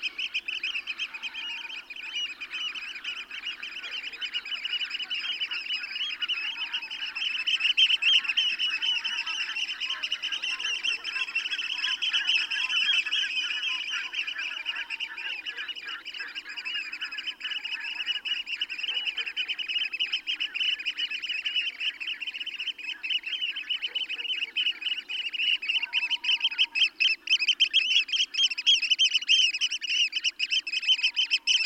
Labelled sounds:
Eurasian Oystercatcher (Haematopus ostralegus)